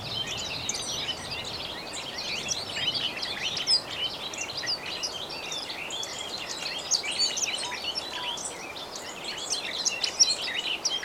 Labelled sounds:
Rustic Bunting (Emberiza rustica)
- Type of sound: song